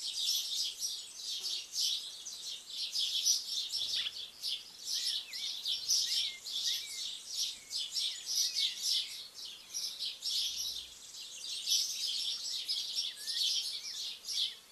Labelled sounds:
House Sparrow (Passer domesticus)